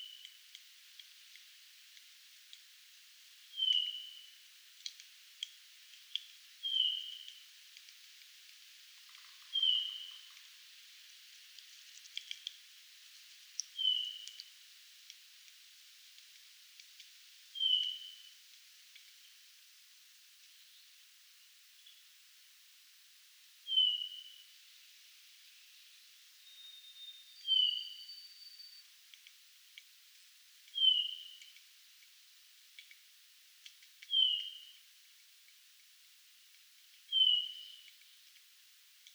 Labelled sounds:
Hermit Thrush (Catharus guttatus)
- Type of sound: call